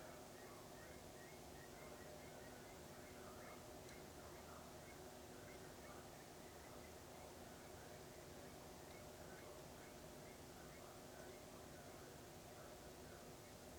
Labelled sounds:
Pied Avocet (Recurvirostra avosetta)